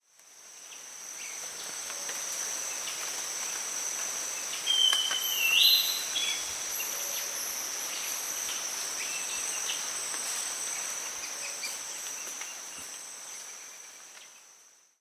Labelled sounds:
Guianan Schiffornis (Schiffornis olivacea)
- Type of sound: song
- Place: Montsinéry, sentier du bagne des Annamites, French Guiana
- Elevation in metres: 20
- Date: 2019-08-04 10:00